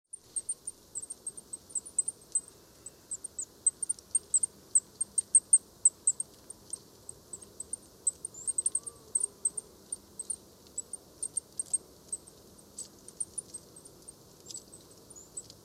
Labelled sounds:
Goldcrest (Regulus regulus)
- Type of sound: call
- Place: Kalmthoutse Heide, Antwerpen, Belgium
- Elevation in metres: 20
- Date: 2020-02-07 10:30
- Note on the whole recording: Contact call